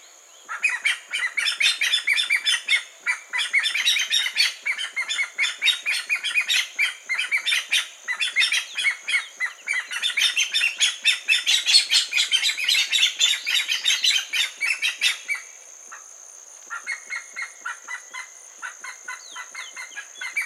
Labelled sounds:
Woodford's Rail (Hypotaenidia woodfordi)
- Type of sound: song